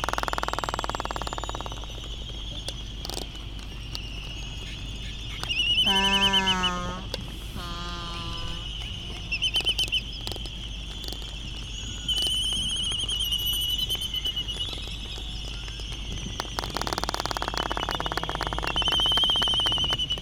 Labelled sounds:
Laysan Albatross (Phoebastria immutabilis)